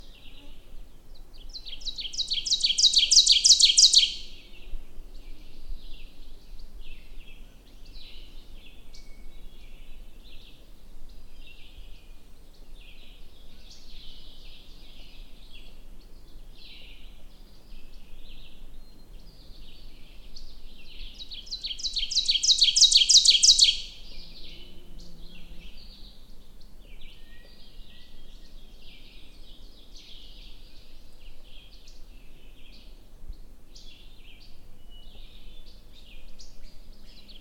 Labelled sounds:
Ovenbird (Seiurus aurocapilla)
- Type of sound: song
- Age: adult
- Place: Scots Bay, Kings County, Nova Scotia, Canada
- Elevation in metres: 160
- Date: 2021-06-03 08:36
- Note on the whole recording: The amplification of the recording so that the peaks were -3 dB was the only modification. Recorded in mature forest, dominated by large deciduous trees with only a few scattered evergreens. The under story was dominated by deciduous bushes and young trees. The bird was perched upright on a horizontal limb approx. 5 m off the ground and approx. 18 m from the mic. The bird sang repeatedly from the same perch without moving and faced the mic. for the entire recording. It was an adult bird with bright, well marked plumage. There was another Ovenbird singing in the distance. Weather: mostly clear - just some small patches of thin, hazy clouds; approx. 12 C; virtually no air movement under the canopy